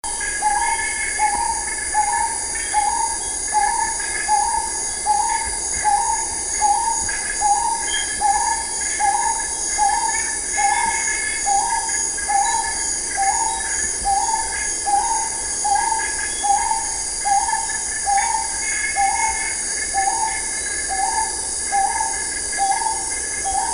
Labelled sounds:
Marbled Wood Quail (Odontophorus gujanensis)
- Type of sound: song
- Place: Trairão, Para, Brazil
- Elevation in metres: 110
- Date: 2013-09-18 19:00